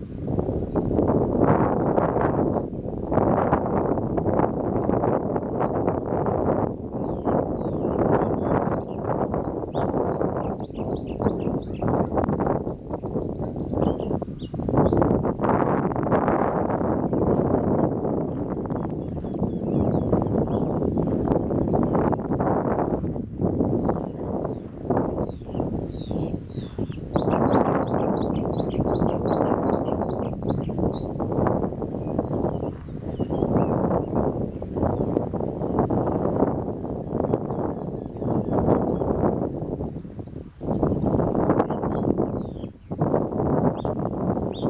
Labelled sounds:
Bluethroat (Luscinia svecica)
- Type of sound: song